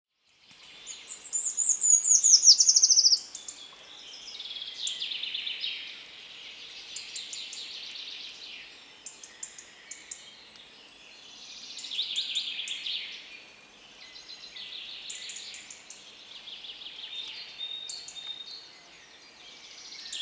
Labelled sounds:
Eurasian Treecreeper (Certhia familiaris)
- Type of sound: song
- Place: Kvasovo, Berehivs'kyi district, Zakarpattia Oblast, Ukraine
- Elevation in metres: 120
- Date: 2023-04-28 11:15